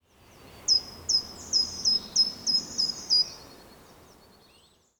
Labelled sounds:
Short-toed Treecreeper (Certhia brachydactyla)
- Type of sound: call
- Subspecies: brachydactyla
- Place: Andon, Alpes-Maritimes, Provence-Alpes-Côte d'Azur, France
- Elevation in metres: 1100
- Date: 2016-05-28 09:55